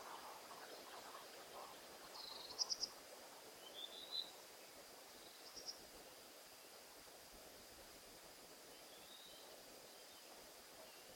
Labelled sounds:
Semicollared Flycatcher (Ficedula semitorquata)
- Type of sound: song